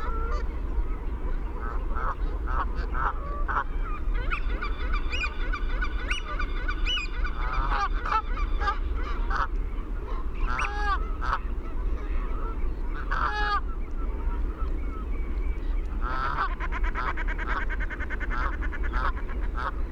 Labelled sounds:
Canada Goose (Branta canadensis)
- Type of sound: call